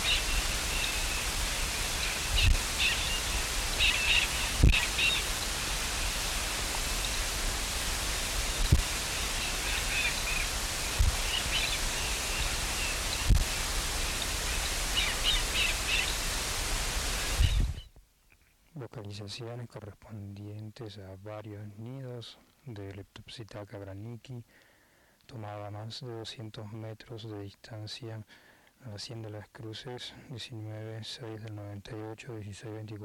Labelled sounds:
Golden-plumed Parakeet (Leptosittaca branickii)
- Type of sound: call